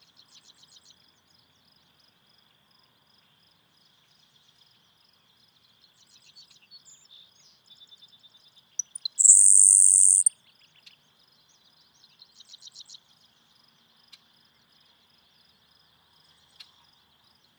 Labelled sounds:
Grasshopper Sparrow (Ammodramus savannarum)
- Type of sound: song